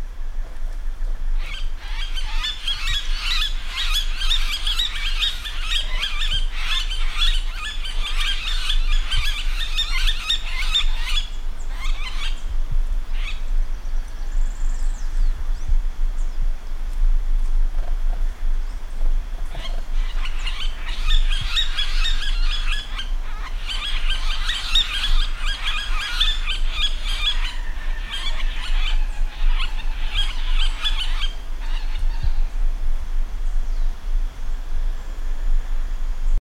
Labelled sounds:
Yellow-fronted Woodpecker (Melanerpes flavifrons)
- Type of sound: song